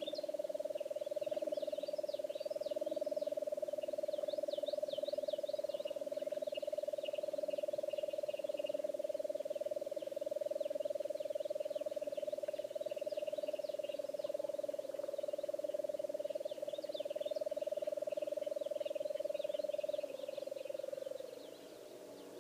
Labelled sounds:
Lesser Nighthawk (Chordeiles acutipennis)
- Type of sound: song